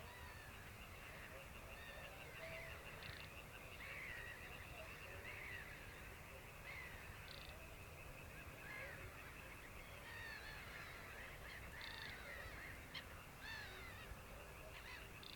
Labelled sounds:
Baillon's Crake (Zapornia pusilla)
- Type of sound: song